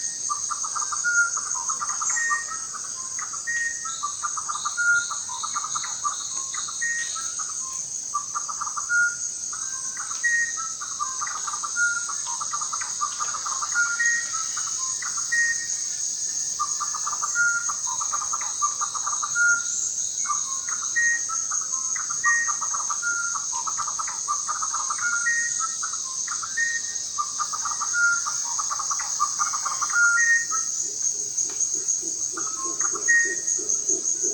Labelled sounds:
Song Wren (Cyphorhinus phaeocephalus)
- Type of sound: song